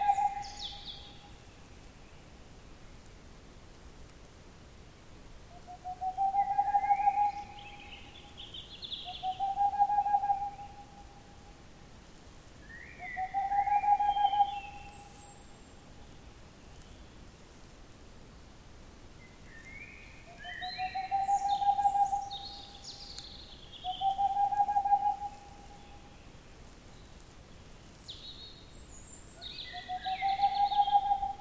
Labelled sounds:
Boreal Owl (Aegolius funereus)
- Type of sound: song